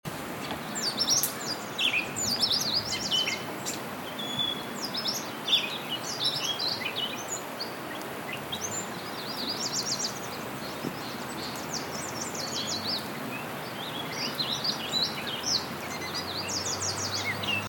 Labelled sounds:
Grey Catbird (Dumetella carolinensis)
- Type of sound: song
- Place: La Grande, Union County, Oregon, United States
- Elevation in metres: 950
- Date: 2016-06-04 12:30
- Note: In riparian vegetation